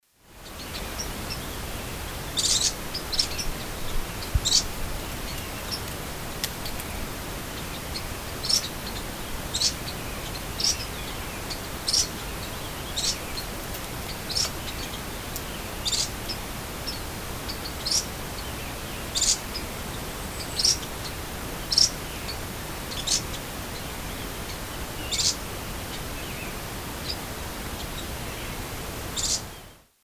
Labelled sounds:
Golden Parrotbill (Suthora verreauxi)
- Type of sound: call
- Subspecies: morrisoniana
- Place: Yushan National Park, Taiwan
- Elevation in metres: 3000
- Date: 2009-06-11 09:30